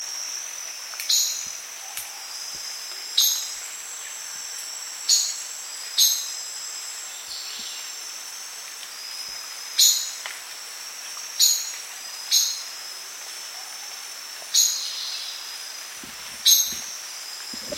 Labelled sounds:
Plain-brown Woodcreeper (Dendrocincla fuliginosa)
- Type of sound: call
- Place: Kourou, piste de la Montagne Plomb, French Guiana
- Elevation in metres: 10
- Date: 2019-04-30 07:00